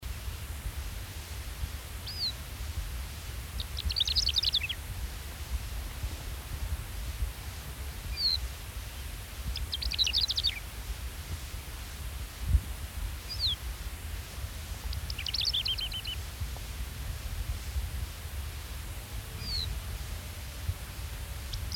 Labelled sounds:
Greater Short-toed Lark (Calandrella brachydactyla)
- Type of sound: song
- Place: 2.8 km E of Ermita de San Frutos, Hoces del Duratón, Castilla y León, Spain
- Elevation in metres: 1034
- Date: 2014-04-08 09:43
- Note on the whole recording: Over ploughed field in dry open plateau with rocks and low herbs